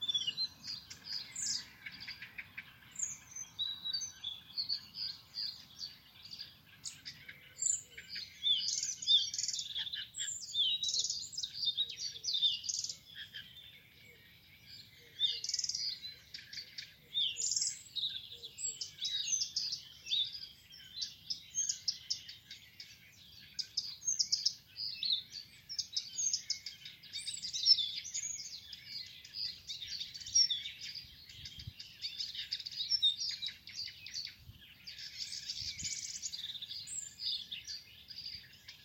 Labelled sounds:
Blyth's Reed Warbler (Acrocephalus dumetorum)
- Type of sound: song